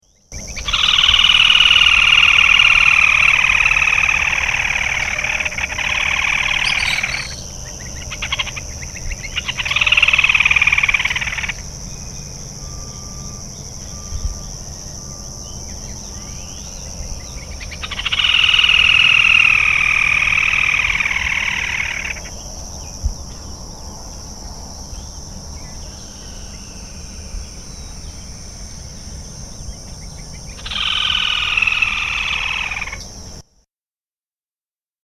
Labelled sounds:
Ruddy Crake (Laterallus ruber)
- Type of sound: call
- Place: Minatitlan, refineria de SAnta Alejandrina, Veracruz, Mexico
- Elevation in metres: 10
- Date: 2011-07-02
- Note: responding to play back Gray-breasted Crake